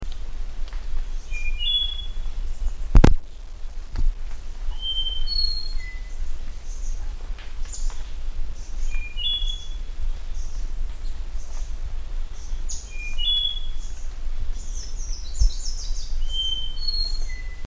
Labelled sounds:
Slaty-backed Nightingale-Thrush (Catharus fuscater)
- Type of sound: song
- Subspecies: fuscater
- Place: Bellavista, Tandayapa, Ecuador
- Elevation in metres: 1800
- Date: 2003-10-30 8:00